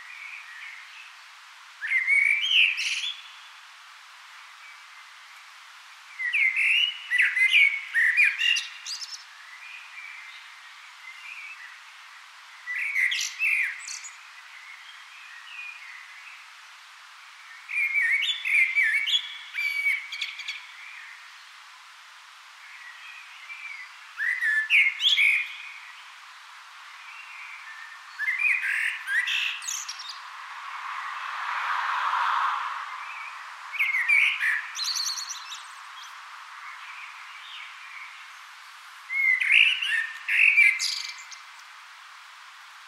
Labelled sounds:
Common Blackbird (Turdus merula)
- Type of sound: song